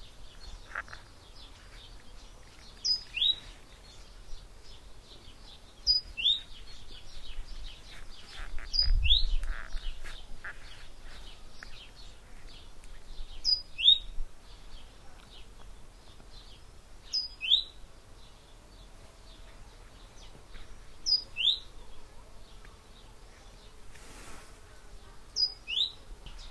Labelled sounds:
Great Tit (Parus major)
- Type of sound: call